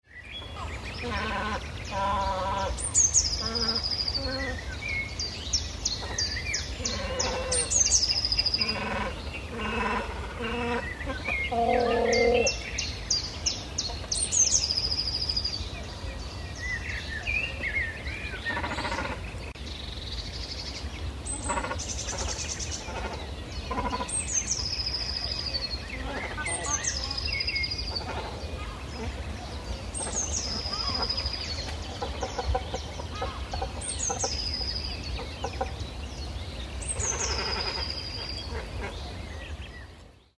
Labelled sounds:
Great Cormorant (Phalacrocorax carbo)
- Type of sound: call
- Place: p11a, Meijendel, Wassenaar, ZH, Netherlands
- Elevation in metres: 5
- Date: 2011-05-11 06:15
- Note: Adults in colony. [52.124, 4.311]